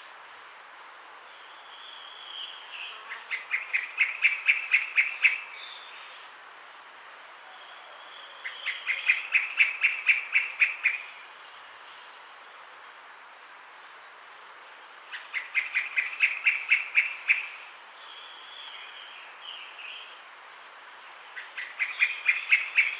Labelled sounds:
White-collared Foliage-gleaner (Anabazenops fuscus)
- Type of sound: song